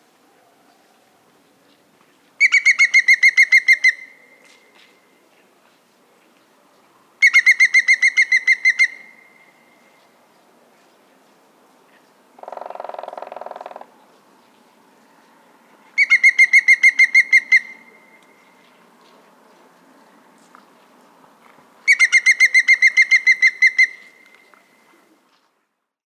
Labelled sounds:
Levaillant's Woodpecker (Picus vaillantii)
- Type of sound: song